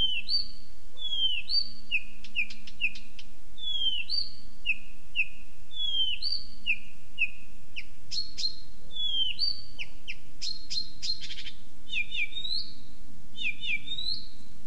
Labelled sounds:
Blyth's Reed Warbler (Acrocephalus dumetorum)
- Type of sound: song